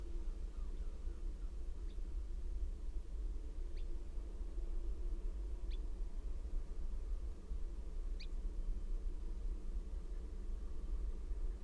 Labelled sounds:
Sanderling (Calidris alba)
- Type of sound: nocturnal flight call
- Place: Great Britain, North Yorkshire, England, United Kingdom
- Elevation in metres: 30
- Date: 2020-08-17 01:30